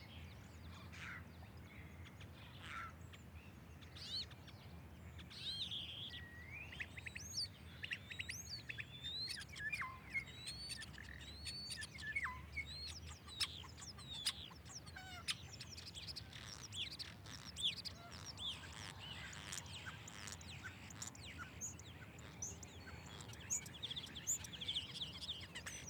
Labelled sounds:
Common Starling (Sturnus vulgaris)
- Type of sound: song